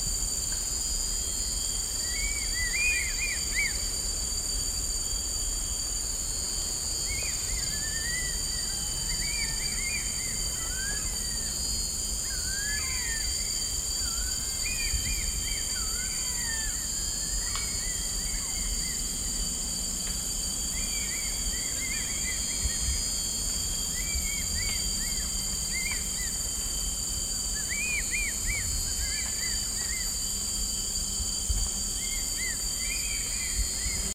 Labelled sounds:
Crested Serpent Eagle (Spilornis cheela)